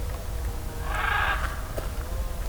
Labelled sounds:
Blue-and-yellow Macaw (Ara ararauna)
- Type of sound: call
- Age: adult
- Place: Sede campestre da ADUFG, Hidrolândia, Goiás, Brazil
- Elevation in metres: 750
- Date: 2023-06-24 10:19
- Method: in the hand